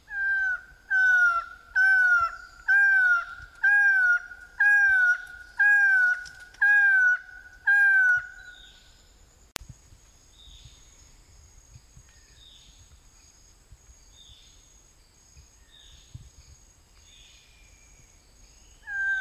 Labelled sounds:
Slaty-backed Forest Falcon (Micrastur mirandollei)